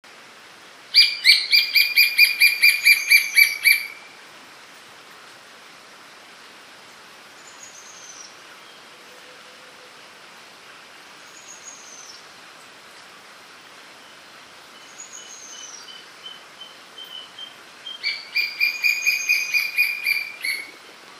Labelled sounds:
Planalto Woodcreeper (Dendrocolaptes platyrostris)
- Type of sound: song
- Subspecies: platyrostris
- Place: Trilha dos Tucanos, Tapirai, São Paulo, Brazil
- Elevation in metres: 750
- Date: 2018-09-09 6:10